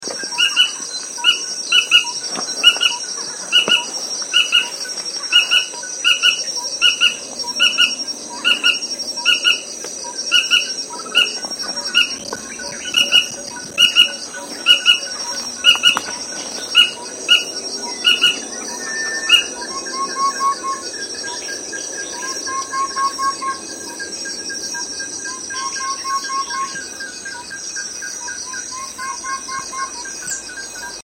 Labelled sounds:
White-spotted Flufftail (Sarothrura pulchra)
- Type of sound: call, song
- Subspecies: pulchra
- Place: Kakum National Park, Ghana
- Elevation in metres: 170
- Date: 2014-02-28 07:30